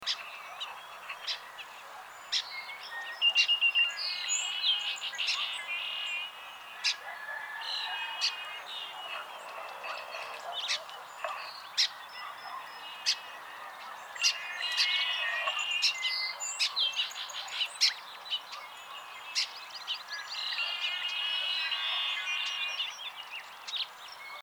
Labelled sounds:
Black-polled Yellowthroat (Geothlypis speciosa)
- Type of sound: call
- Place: Laguna Chiconahuapan, Mexico
- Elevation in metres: 2600
- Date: 2015-03-10 07:22